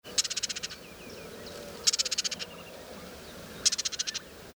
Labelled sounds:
Lesser Whitethroat (Curruca curruca)
- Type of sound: call
- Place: Dithmarschen (near Elpersbüttel), Schleswig-Holstein, Germany
- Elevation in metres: 0
- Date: 2016-05-05 11:00